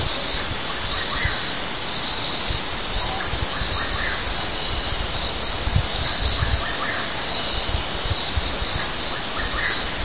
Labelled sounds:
Rufous Nightjar (Antrostomus rufus)
- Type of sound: song
- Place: Santa Fé, Santa Fe, Provincia de Veraguas, Panama
- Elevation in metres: 240
- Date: 2020-04-01 01:30
- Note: Grabado en la noche a distancia desconocida. Zona seca de mucha brisa, vegetación dominante Byrsonima crassifolia, Anacardium excelsum y Andira inermis